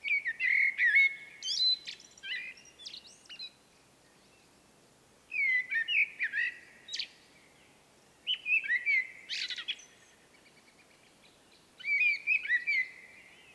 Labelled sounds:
Common Blackbird (Turdus merula)
- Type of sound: song